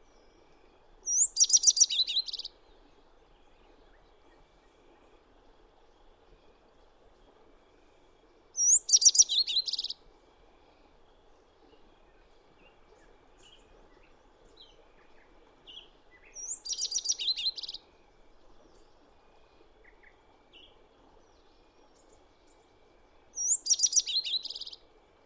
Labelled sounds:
Oaxaca Sparrow (Aimophila notosticta)
- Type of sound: song